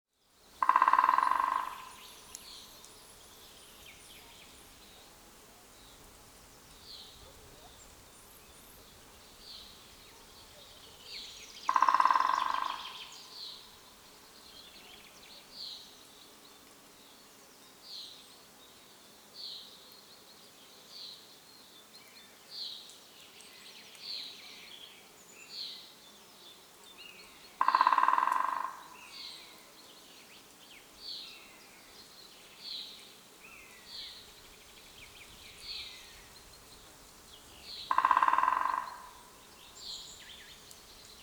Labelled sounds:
Great Spotted Woodpecker (Dendrocopos major)
- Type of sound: drumming
- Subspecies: poelzami
- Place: Darkesh, Maneh Va Samalqan, North Khorasan Province, Iran
- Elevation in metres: 1800
- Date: 2022-04-29 15:30
- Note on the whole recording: High-pass filtered. ls-5 + clippy em272